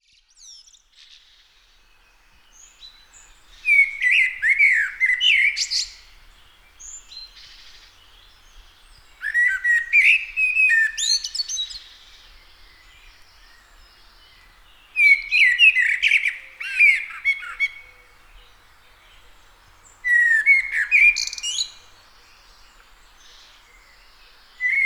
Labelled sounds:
Common Blackbird (Turdus merula)
- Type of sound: song
- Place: Beddgelert, Gwynedd, Wales, United Kingdom
- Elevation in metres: 50
- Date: 2023-05-26 06:17